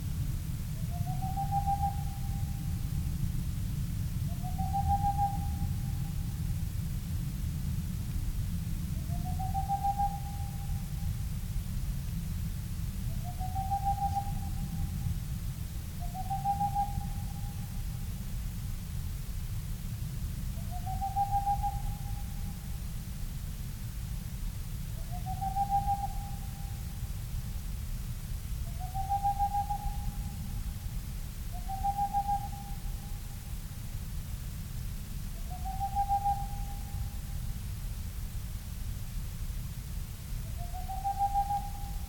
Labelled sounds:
Boreal Owl (Aegolius funereus)
- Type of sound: song